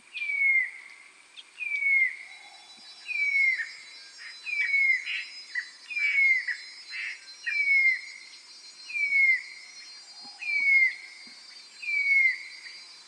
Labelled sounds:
Slaty-capped Shrike-Vireo (Vireolanius leucotis)
- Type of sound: song